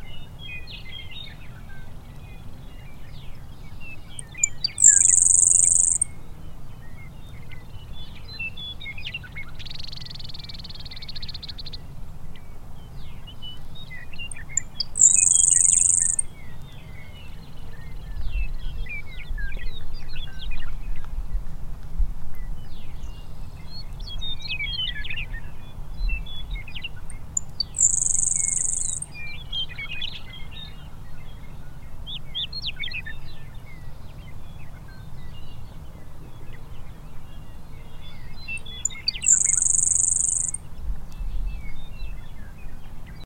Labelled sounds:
Grasshopper Sparrow (Ammodramus savannarum)
- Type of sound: song